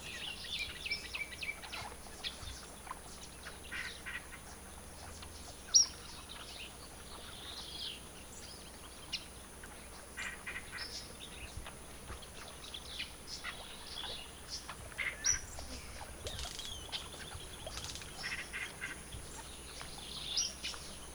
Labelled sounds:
Vermilion Flycatcher (Pyrocephalus obscurus)
- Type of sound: call